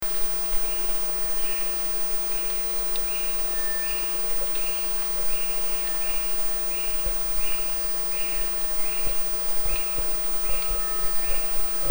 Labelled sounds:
Squirrel Cuckoo (Piaya cayana)
- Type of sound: song
- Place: Ramal Seringal Cachoeira, Xapuri, Acre, Brazil
- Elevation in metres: 260
- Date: 2013-06-24 06:30